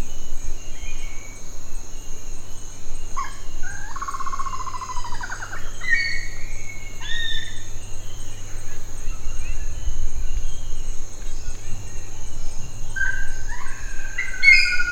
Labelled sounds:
Orange-footed Scrubfowl (Megapodius reinwardt)
- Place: SE Junet/Panatinani, Milne Bay Province, Papua New Guinea
- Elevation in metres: 120
- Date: 2013-12-27 08:00